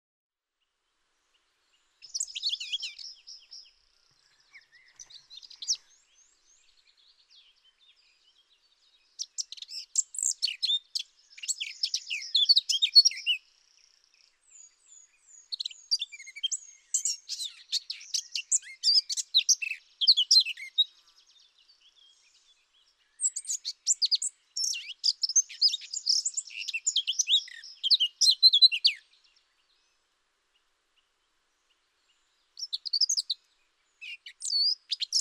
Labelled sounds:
Eurasian Blackcap (Sylvia atricapilla)
- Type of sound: song
- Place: Alphen, Alphen-Chaam, Noord-Brabant, Netherlands
- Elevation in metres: 20
- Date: 2020-06-20 09:30